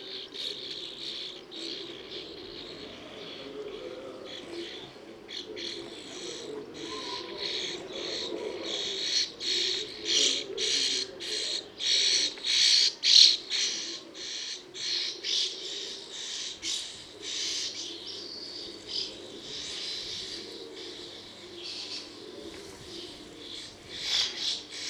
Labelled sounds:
Common House Martin (Delichon urbicum)